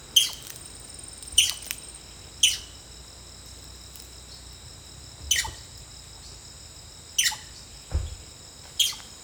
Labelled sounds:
Azure-naped Jay (Cyanocorax heilprini)
- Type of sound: song
- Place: Mitú, Vaupes, Colombia
- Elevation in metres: 170
- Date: 2024-01-25 14:30